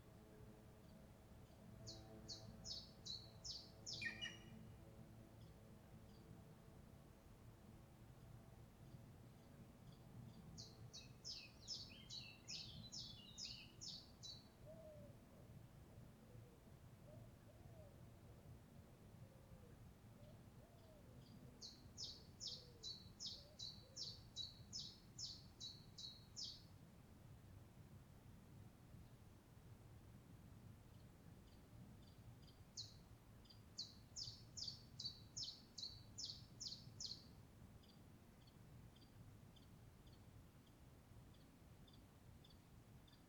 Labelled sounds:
Common Chiffchaff (Phylloscopus collybita)